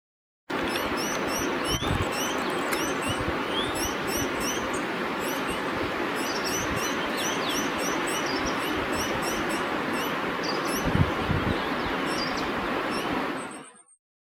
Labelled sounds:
Spectacled Finch (Callacanthis burtoni)
- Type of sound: begging call
- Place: Rakchham-Chitkul Wildlife Sanctuary, Kinnaur, Himachal Pradesh, India
- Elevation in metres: 3300
- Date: 2013-08-23 09:40